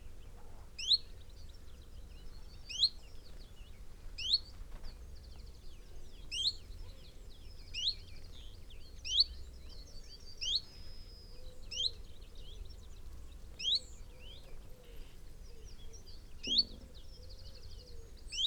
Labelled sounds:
Common Chiffchaff (Phylloscopus collybita)